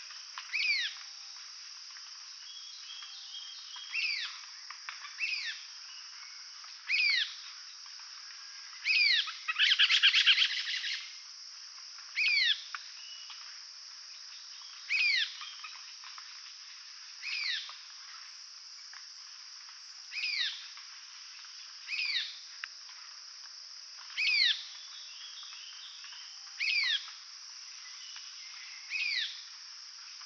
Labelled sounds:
Philippine Bulbul (Hypsipetes philippinus)
- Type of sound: call
- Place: Tabunan Forest, Cebu, Central Visayas, Philippines
- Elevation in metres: 500
- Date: 2016-05-15 07:00